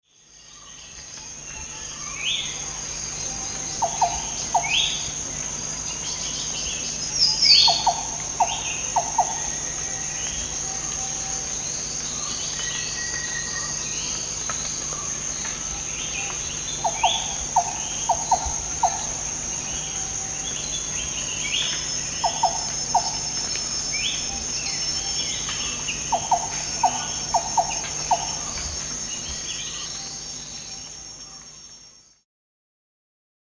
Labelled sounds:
Red-throated Barbet (Psilopogon mystacophanos)
- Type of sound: song
- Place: Danum Valley, Sabah, Borneo, Malaysia
- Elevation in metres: 240